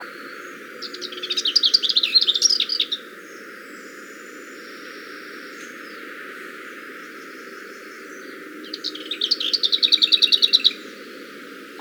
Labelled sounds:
Lesser Whitethroat (Curruca curruca)
- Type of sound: song
- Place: Kortrijk, West Flanders, Flanders, Belgium
- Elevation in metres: 30
- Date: 2015-05-13 07:30